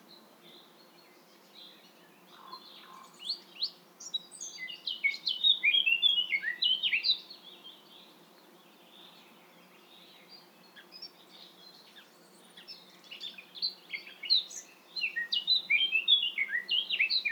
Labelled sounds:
Eurasian Blackcap (Sylvia atricapilla)
- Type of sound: song